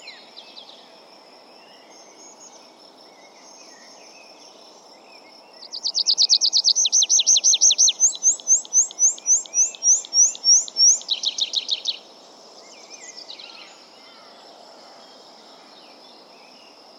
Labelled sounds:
Tree Pipit (Anthus trivialis)
- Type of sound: song